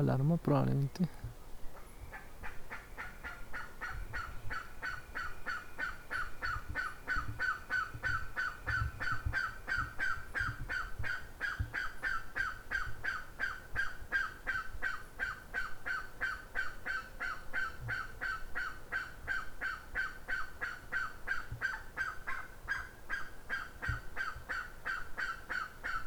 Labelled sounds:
Andean Guan (Penelope montagnii)
- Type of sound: call